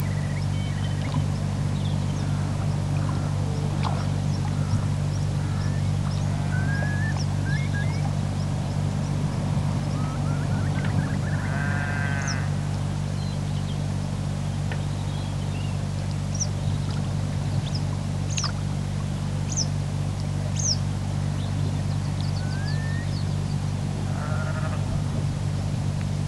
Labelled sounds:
Western Yellow Wagtail (Motacilla flava)
- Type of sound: flight call
- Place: Ireland (near Ballyvoge), Cork, County Cork, Ireland
- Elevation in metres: 50
- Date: 2021-09-11 07:30